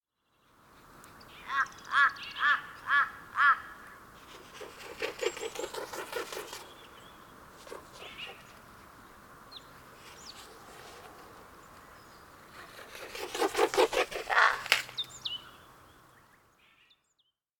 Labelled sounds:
Large-billed Crow (Corvus macrorhynchos)
- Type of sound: call, flight call
- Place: Rasuwa (near Chandanbari), Bagmati, Central Region, Nepal
- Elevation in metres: 2100
- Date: 2013-03-15 08:00
- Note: Also wing noise